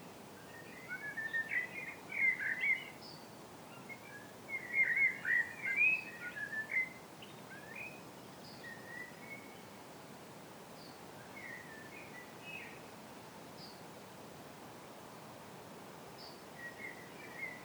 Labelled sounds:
Common Blackbird (Turdus merula)
- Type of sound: song